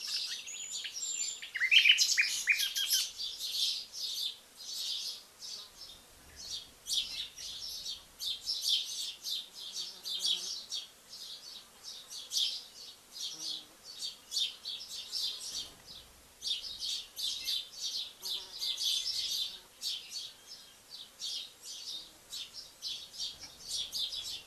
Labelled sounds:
House Sparrow (Passer domesticus)